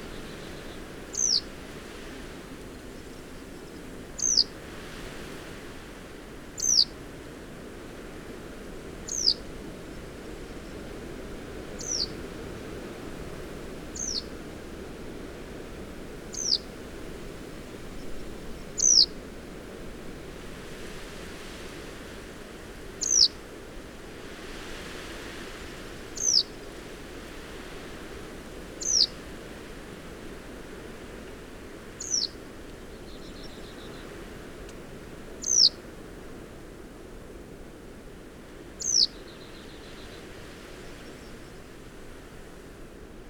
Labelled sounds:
Western Yellow Wagtail (Motacilla flava)
- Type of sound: call